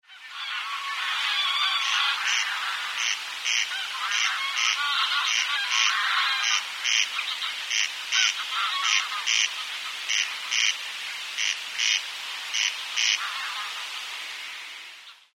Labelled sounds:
Corn Crake (Crex crex)
- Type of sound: call, song
- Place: Cambridgeshire, Whittlesey, Coates, Eldernell wash, United Kingdom
- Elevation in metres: 0
- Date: 2009-08-02
- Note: Recorded with LS-10 built-in mics, hand held